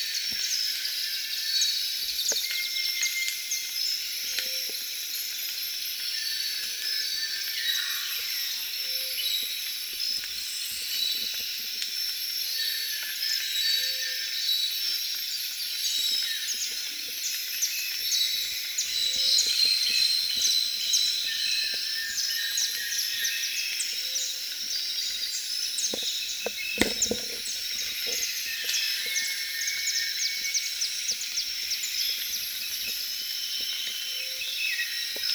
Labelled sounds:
Pale-rumped Swift (Chaetura egregia)
- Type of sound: flight call